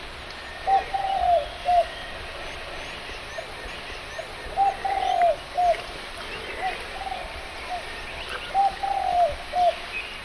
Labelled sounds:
Spotted Dove (Spilopelia chinensis)
- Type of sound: call
- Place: Tmat Boey, Preah Vihear Province, Cambodia
- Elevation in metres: 70
- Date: 2015-02-07 08:30